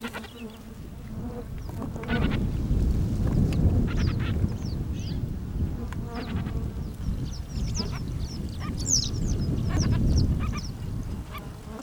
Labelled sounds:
Ruff (Calidris pugnax)
- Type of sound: alarm call, flight call
- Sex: female
- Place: Inari, Pohjois-Lappi, Lapland, Finland
- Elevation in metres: 300
- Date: 2014-07-06 15:00